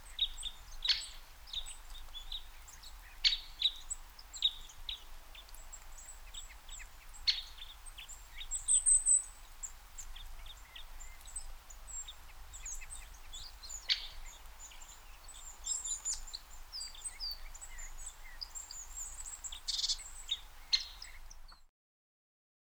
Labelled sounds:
Red Crossbill (Loxia curvirostra)